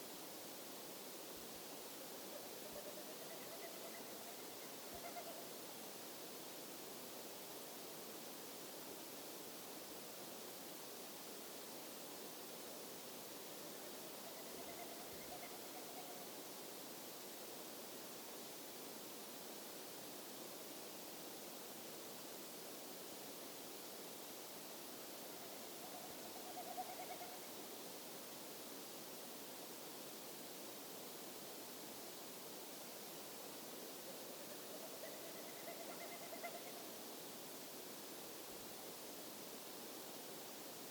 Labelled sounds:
Wilson's Snipe (Gallinago delicata)
- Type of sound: song